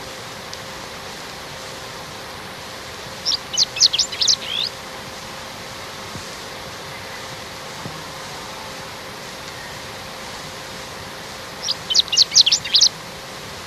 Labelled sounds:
Correndera Pipit (Anthus correndera)
- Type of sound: song